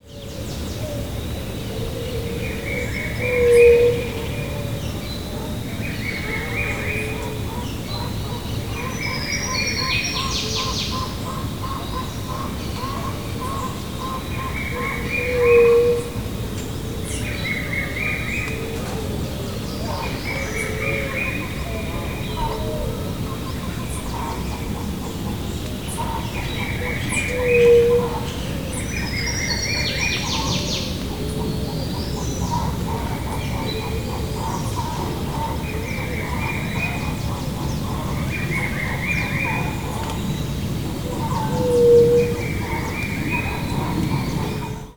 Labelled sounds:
White-tipped Dove (Leptotila verreauxi)
- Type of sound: call
- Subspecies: chalcauchenia
- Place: Floresta Estadual Edmundo Navarro de Andrade (FEENA), Rio Claro, São Paulo, Brazil
- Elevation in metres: 650
- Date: 2019-08-08 08:45